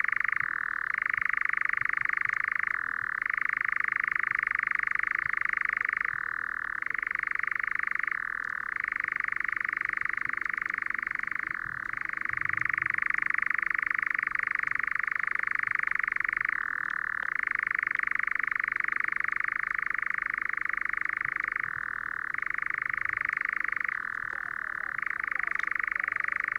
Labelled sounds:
European Nightjar (Caprimulgus europaeus)
- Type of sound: song